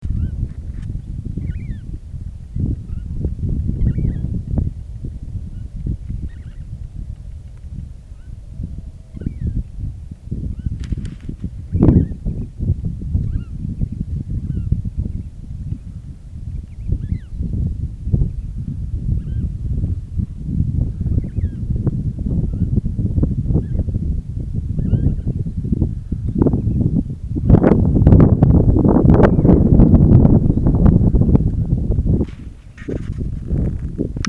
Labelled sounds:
Grey Hypocolius (Hypocolius ampelinus)
- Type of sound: call
- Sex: female, male
- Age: adult
- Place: Judah, Al Ahsa, Eastern Province, Saudi Arabia
- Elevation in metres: 170
- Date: 2020-03-14 07:00